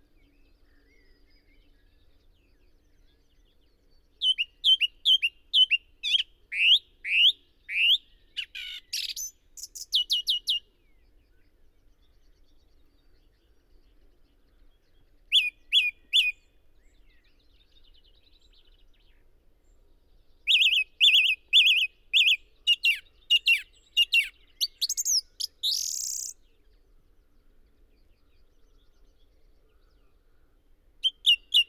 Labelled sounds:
Song Thrush (Turdus philomelos)
- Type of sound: song